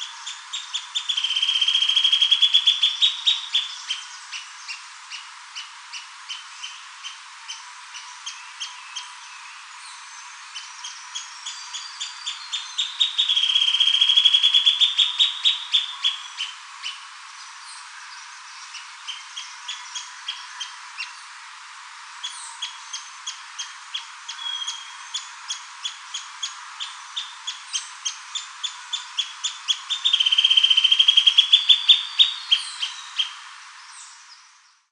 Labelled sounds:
Lesser Woodcreeper (Xiphorhynchus fuscus)
- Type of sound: song